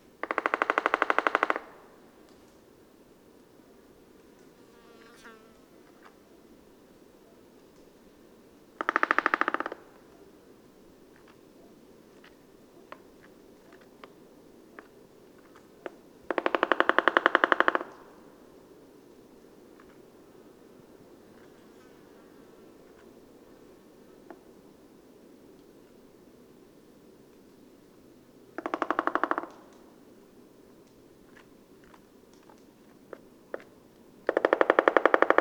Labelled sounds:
Eurasian Three-toed Woodpecker (Picoides tridactylus)
- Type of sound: drumming